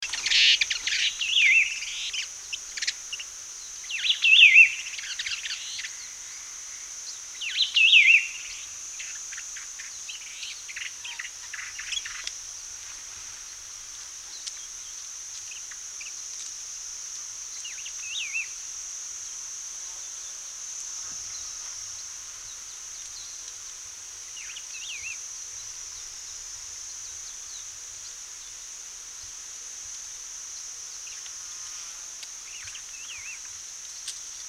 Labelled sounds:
Black-faced Laughingthrush (Trochalopteron affine)
- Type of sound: song
- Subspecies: bethelae
- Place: Dangchhu, old highway, Wangdue Phodrang, Bhutan
- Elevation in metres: 3400
- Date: 2019-11-11 09:34